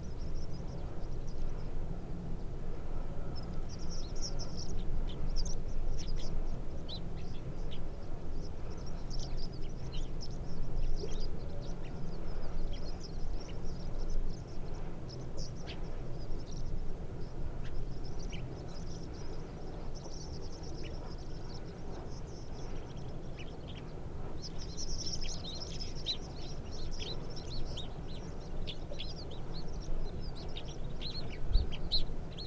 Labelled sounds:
Grey-crowned Rosy Finch (Leucosticte tephrocotis)